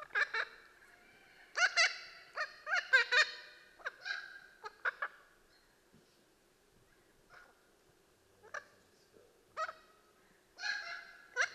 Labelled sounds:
Thick-billed Parrot (Rhynchopsitta pachyrhyncha)
- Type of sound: call